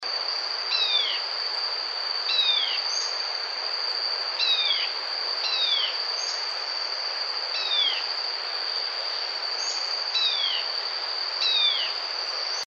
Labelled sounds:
Moustached Wren (Pheugopedius genibarbis)
- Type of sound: call
- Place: Bolivia Serrania Iñao, Ticucha, Chuquisaca, Bolivia
- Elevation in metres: 1500
- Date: 2004-08-04 7:54